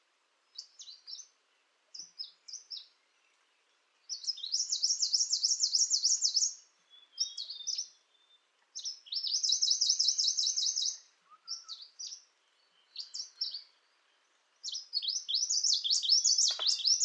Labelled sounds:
Hartert's Leaf Warbler (Phylloscopus goodsoni)
- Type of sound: call, song
- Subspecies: goodsoni
- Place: Nanling NNR, Shaoguan, Guangdong, China
- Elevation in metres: 1400
- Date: 2001-04-29 17:30